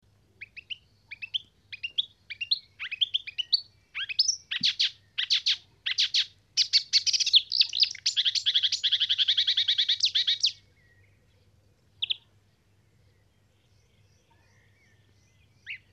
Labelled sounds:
Marsh Warbler (Acrocephalus palustris)
- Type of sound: song
- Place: Voksa, Møre og Romsdal, Norway
- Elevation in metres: 7
- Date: 2014-06-08 02:00